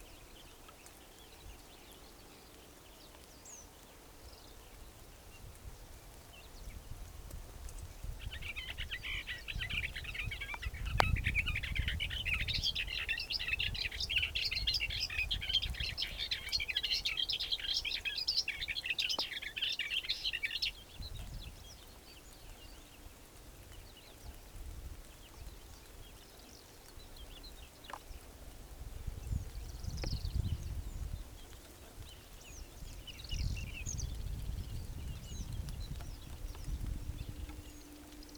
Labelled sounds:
Booted Warbler (Iduna caligata)
- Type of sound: song